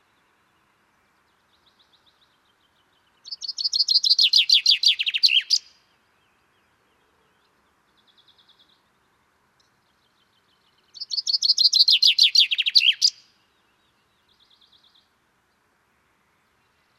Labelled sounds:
Common Chaffinch (Fringilla coelebs)
- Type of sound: song